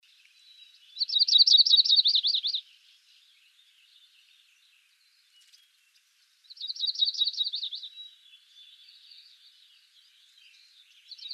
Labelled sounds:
Audubon's Warbler (Setophaga auduboni)
- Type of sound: song
- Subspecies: auduboni
- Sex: male
- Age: adult
- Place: Wheeler Peak CG, Great Basin NP, Nevada, United States
- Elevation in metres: 3000
- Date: 2018-06-08 05:13
- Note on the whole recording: from inside perches less than half way up in conifers, also on twigs, around 7m up; S. a. memorabilis of some taxonomies